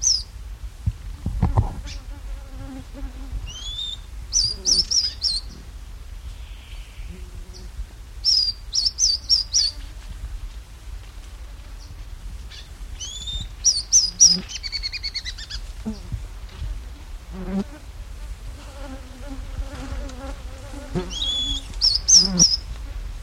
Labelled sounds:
Tropical Gnatcatcher (Polioptila plumbea)
- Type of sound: song